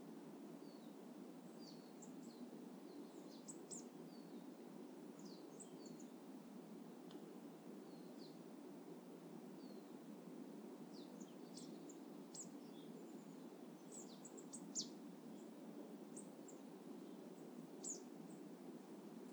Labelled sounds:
Marsh Tit (Poecile palustris)
- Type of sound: call